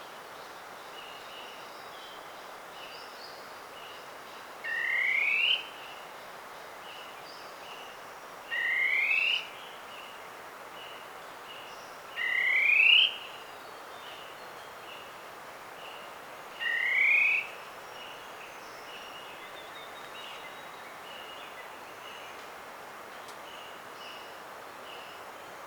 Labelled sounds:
Streaked Wren-Babbler (Gypsophila brevicaudata)